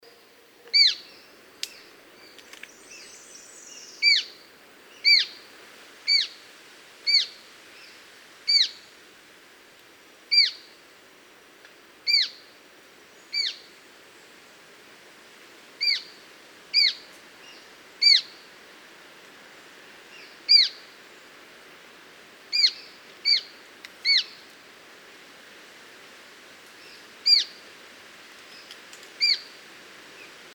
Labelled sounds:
Silvery-flanked Antwren (Myrmotherula luctuosa)
- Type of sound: call
- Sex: male
- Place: Reserva Natural da Vale do Rio Doce, ES, Brazil
- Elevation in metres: 40
- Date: 2004-03-13 09:34